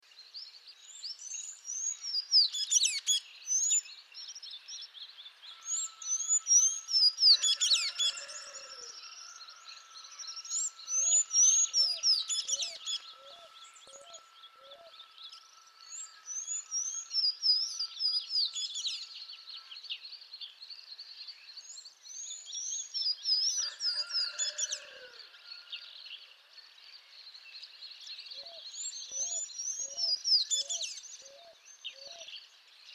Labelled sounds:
Sayaca Tanager (Thraupis sayaca)
- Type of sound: song
- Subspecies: obscura
- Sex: male
- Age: adult
- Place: Reserva Paraba Frente Roja (Armonia), Departamento de Cochabamba, Bolivia
- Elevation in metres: 1500
- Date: 2021-11-21 05:33
- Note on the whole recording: from several meters up on a small antenna; best after 0:43